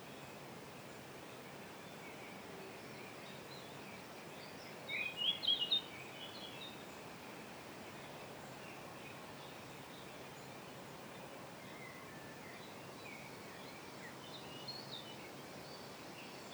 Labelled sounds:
Eurasian Blackcap (Sylvia atricapilla)
- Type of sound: song